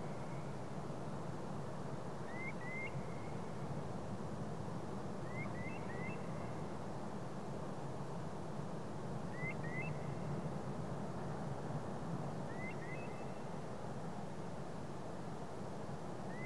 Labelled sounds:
Eurasian Curlew (Numenius arquata)
- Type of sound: nocturnal flight call